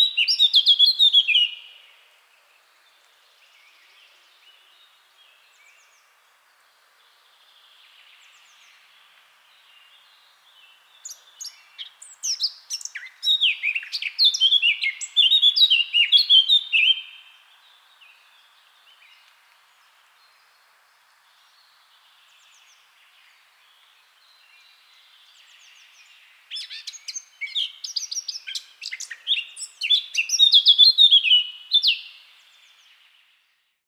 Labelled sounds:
Eurasian Blackcap (Sylvia atricapilla)
- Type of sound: song